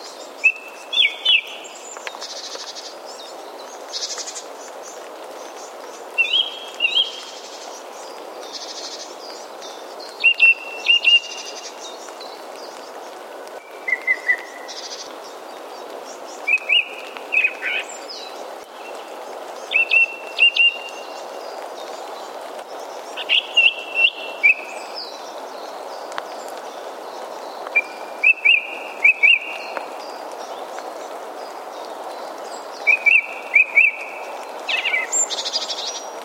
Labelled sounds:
Song Thrush (Turdus philomelos)
- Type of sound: song